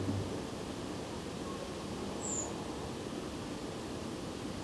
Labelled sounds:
Redwing (Turdus iliacus)
- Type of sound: call, flight call, nocturnal flight call
- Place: Great Britain (near Scopwick), Lincolnshire, England, United Kingdom
- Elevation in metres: 20
- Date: 2021-08-26 21:04